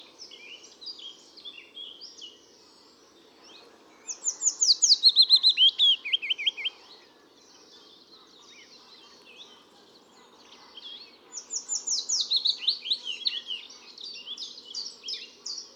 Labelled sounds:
Willow Warbler (Phylloscopus trochilus)
- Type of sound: song
- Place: Borken (near Vreden), Münster, Nordrhein-Westfalen, Germany
- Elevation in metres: 40
- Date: 2011-04-10 06:30